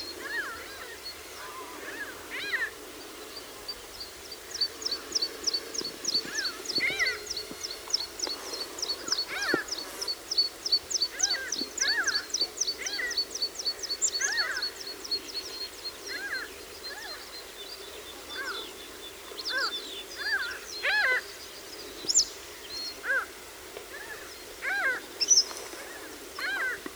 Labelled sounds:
Mediterranean Gull (Ichthyaetus melanocephalus)
- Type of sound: flight call